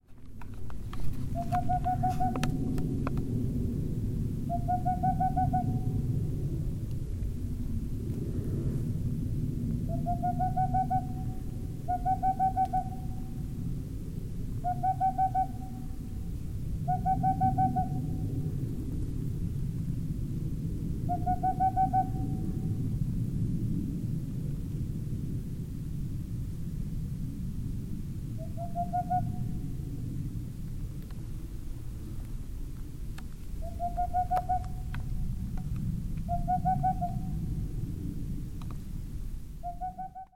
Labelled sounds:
Boreal Owl (Aegolius funereus)
- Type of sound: song
- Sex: male
- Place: Le Petit-Abergement, Ain, Auvergne-Rhône-Alpes, France
- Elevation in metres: 900
- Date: 2017-03-19 21:00